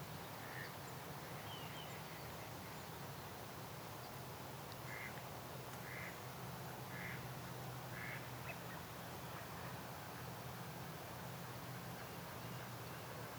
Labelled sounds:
Eurasian Wigeon (Mareca penelope)